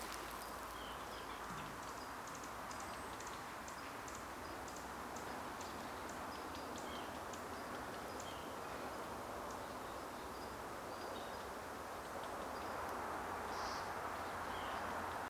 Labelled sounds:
White-breasted Nuthatch (Sitta carolinensis)
- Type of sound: call
- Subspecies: aculeata
- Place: Felton, Santa Cruz County, California, United States
- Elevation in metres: 150
- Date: 2014-09-02 08:30
- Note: Foggy, Beaufort 0, 65 F. Very scarce migrant in this region in fall, but annual at this location. In Sandhills habitat dominated by Ponderosa Pine and Coast Live Oak